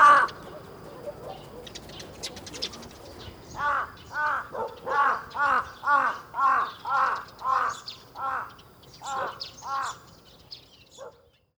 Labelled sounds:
Large-billed Crow (Corvus macrorhynchos)
- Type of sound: call